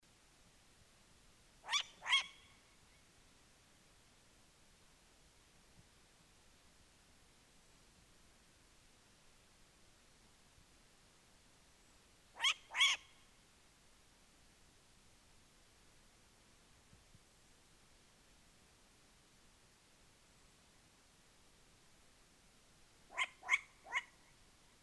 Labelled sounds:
Long-eared Owl (Asio otus)
- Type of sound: alarm call
- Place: Dammen, Kinda komun, Linköping Municipality, Östergötlands län, Sweden
- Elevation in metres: 100
- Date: 2019-06-17 23:30
- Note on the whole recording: Same bird as in XC482075. Now flying